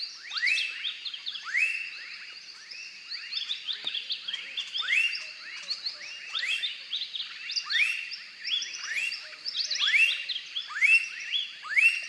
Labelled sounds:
Blue-faced Honeyeater (Entomyzon cyanotis)
- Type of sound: song